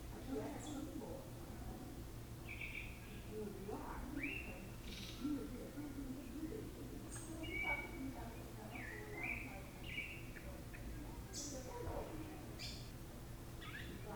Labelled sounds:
Pale-breasted Thrush (Turdus leucomelas)
- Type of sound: song
- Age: adult
- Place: Condomínio Mansões do Araguaia - Nova Crixás, Goiás, Brazil
- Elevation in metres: 240
- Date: 2023-10-12 13:05
- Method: in the hand